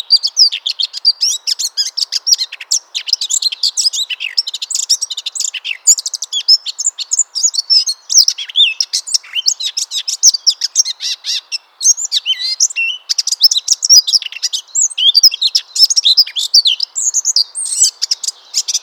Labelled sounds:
Eurasian Blackcap (Sylvia atricapilla)
- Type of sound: subsong